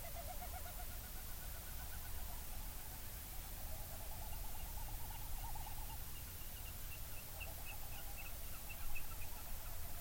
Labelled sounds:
Wilson's Snipe (Gallinago delicata)
- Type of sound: call, flight call, winnowing
- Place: Invermay No. 305 (near Invermay), Division No. 9, Saskatchewan, Canada
- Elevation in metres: 550
- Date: 2013-06-02 22:00